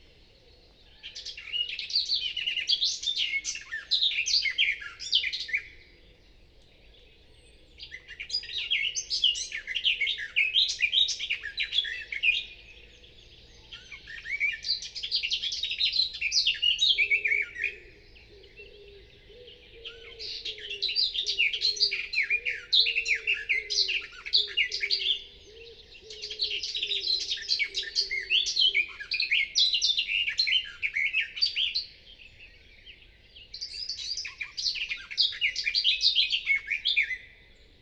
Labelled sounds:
Garden Warbler (Sylvia borin)
- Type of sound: song
- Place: Veckholms skjutfält, Uppland, Sweden
- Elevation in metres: 40
- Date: 2023-06-10 05:57
- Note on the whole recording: At 01:06 a Buteo buteo flies by, and warning calls are emitted by amongst others Lanius collurio